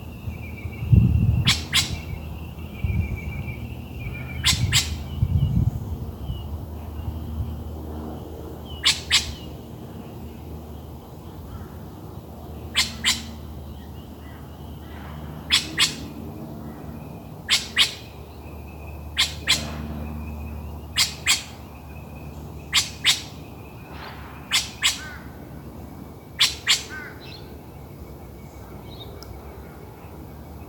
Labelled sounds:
Pale-headed Rosella (Platycercus adscitus)
- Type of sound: call
- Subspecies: adscitus
- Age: adult
- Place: Chermside Hills Reserve (near Chermside West), Brisbane City, Queensland, Australia
- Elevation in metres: 40
- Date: 2020-08-04 15:27
- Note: single bird had been preening for a few minutes, then started making this call, at the same time holding its body erect, stretching in neck upwards, fanning its tail, and moving the wings slightly outwards with each call; seemed somewhat alarmed